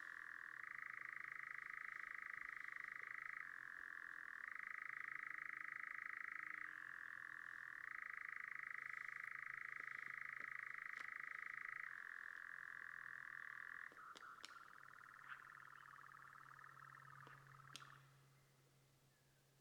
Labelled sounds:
European Nightjar (Caprimulgus europaeus)